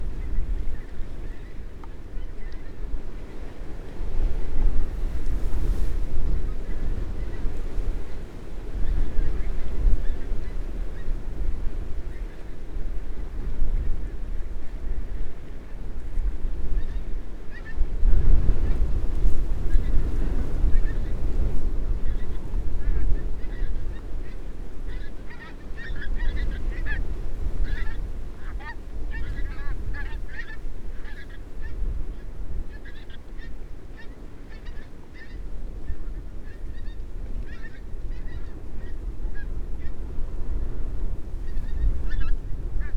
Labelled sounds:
Pink-footed Goose (Anser brachyrhynchus)
- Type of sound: flight call
- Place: Northumberland, England, United Kingdom
- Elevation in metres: 0
- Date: 2015-11-10 07:30
- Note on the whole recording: Pink-footed geese flight calls ... not filtered ... parabolic ... recorded in a gale ... lots of buffeting ... birds commuting from roosts on Lindsfarne to feeding grounds